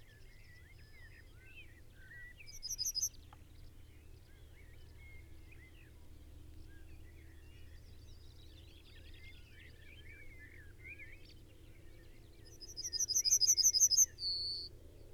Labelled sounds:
Yellowhammer (Emberiza citrinella)
- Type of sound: song